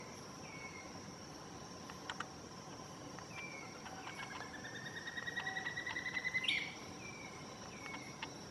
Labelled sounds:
Greyish Mourner (Rhytipterna simplex)
- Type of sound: song
- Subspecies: frederici
- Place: Reserva Natural La Isla Escondida, Orito, Putumayo, Colombia
- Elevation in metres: 850
- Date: 2017-06-25 17:58